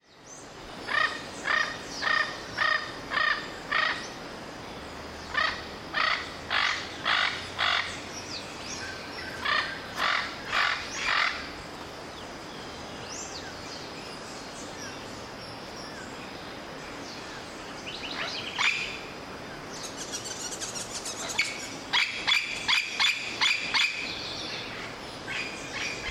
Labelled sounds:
Orange-winged Amazon (Amazona amazonica)
- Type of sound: call
- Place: Azulita area Merida, Venezuela
- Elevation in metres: 2500
- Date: 2010-03-01 00:00